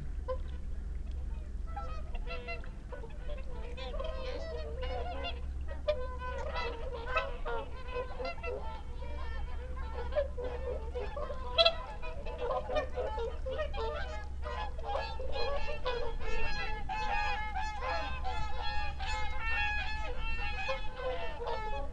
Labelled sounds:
Whooper Swan (Cygnus cygnus)